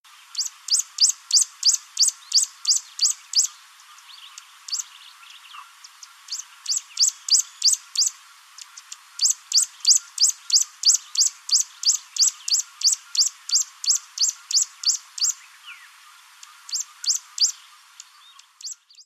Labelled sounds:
Tawny-flanked Prinia (Prinia subflava)
- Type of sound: song
- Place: Bathurst, Eastern Cape, South Africa
- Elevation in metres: 240
- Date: 2015-06-11 10:52